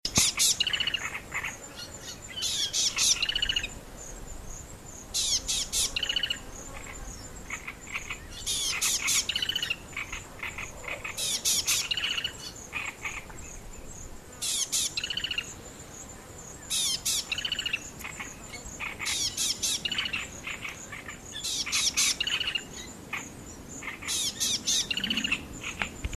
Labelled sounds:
Rattling Cisticola (Cisticola chiniana)
- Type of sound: song
- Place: Brindavan River Camp, Zambezi River, Zambia
- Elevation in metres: 368
- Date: 2010-01-07